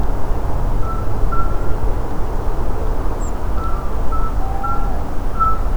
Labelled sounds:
European Robin (Erithacus rubecula)
- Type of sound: nocturnal flight call
- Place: Arrondissement de Tulle (near Tulle), Corrèze, Nouvelle-Aquitaine, France
- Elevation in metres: 320
- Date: 2024-03-15 04:03
- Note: Bonsoir, Un enregistrement nocturne non identifié ? Merci pour votre aide Pierre